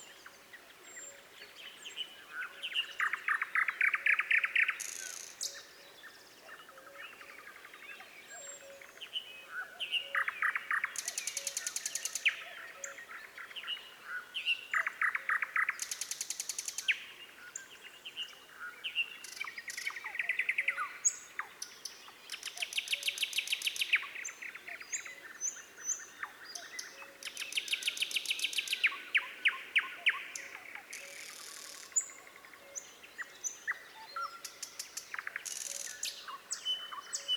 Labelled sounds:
Thrush Nightingale (Luscinia luscinia)
- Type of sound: song